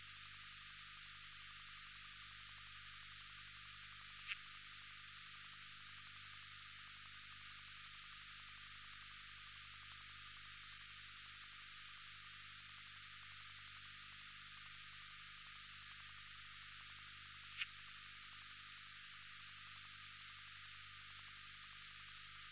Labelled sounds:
Poecilimon affinis
- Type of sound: calling song